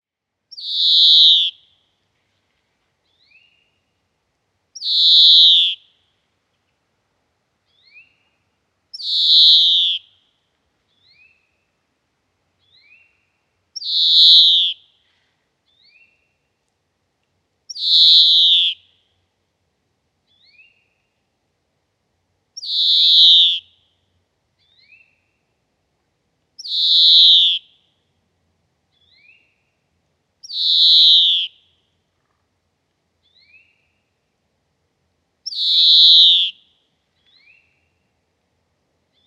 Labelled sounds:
European Greenfinch (Chloris chloris)
- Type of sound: call
- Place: Bådahällan, Umeå Municipality, Västerbotten County, Sweden
- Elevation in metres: 0
- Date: 2023-03-29 08:00
- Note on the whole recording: SNR 67dB (ISO/ITU)